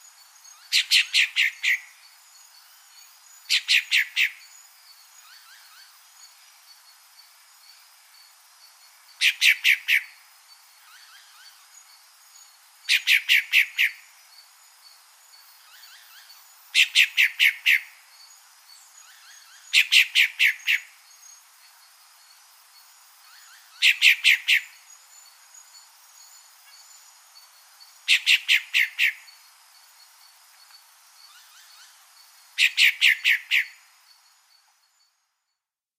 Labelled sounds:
Pale-breasted Thrush (Turdus leucomelas)
- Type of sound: call